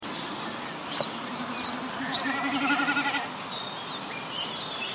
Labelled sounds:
Common Snipe (Gallinago gallinago)
- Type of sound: song
- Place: De Drentsche Aa (near Gasteren), Aa en Hunze, Drenthe, Netherlands
- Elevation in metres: 10
- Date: 2012-06-07 15:00